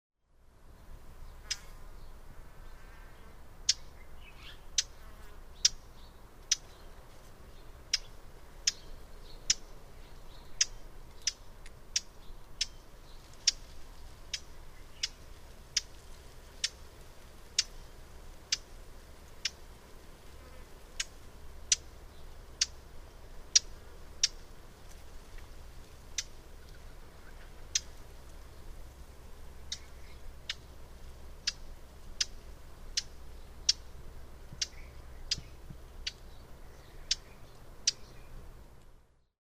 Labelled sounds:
Lesser Whitethroat (Curruca curruca)
- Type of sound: call
- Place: العافية, محافظة الداخلية, Oman
- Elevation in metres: 700
- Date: 2023-01-18 12:30